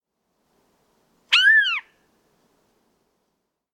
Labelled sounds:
Siberian Jay (Perisoreus infaustus)
- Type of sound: call
- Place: Överrödå, Umeå, Västerbottens län, Sweden
- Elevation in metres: 280
- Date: 2020-10-15 08:30